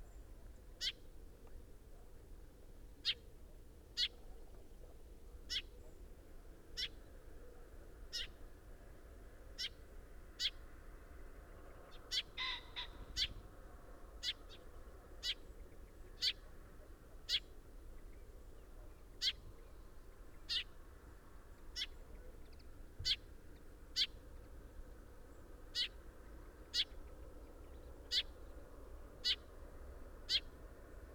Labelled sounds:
Eurasian Tree Sparrow (Passer montanus)
- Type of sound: call